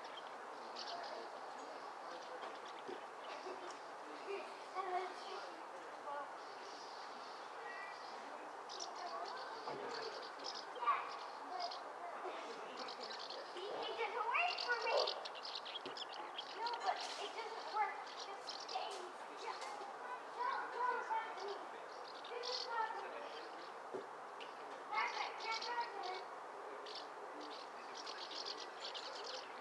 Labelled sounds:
Common House Martin (Delichon urbicum)
- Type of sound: flight call